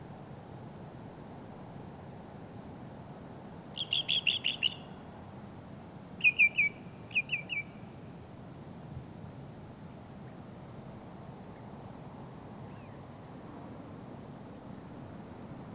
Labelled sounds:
Common Greenshank (Tringa nebularia)
- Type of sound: nocturnal flight call
- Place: Ballyvoge, Cork, County Cork, Ireland
- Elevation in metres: 50
- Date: 2022-01-24 20:29